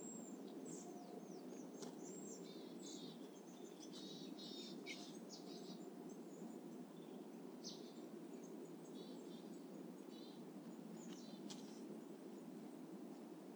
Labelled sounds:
Marsh Tit (Poecile palustris)